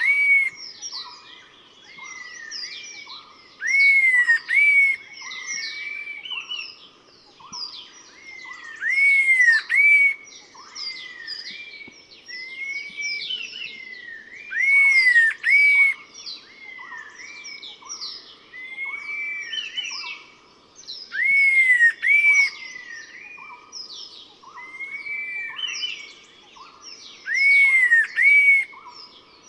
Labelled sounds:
Red-tailed Laughingthrush (Trochalopteron milnei)
- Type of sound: song